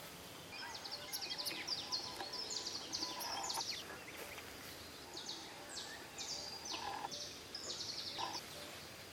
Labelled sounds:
Saffron Finch (Sicalis flaveola)
- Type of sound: song
- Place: Caturaí-Goiás Rio dos peixes, Brazil
- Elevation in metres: 700
- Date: 2023-05-09 9:13